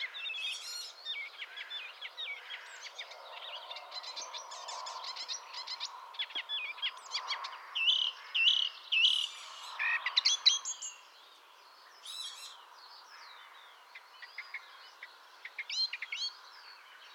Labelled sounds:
Song Thrush (Turdus philomelos)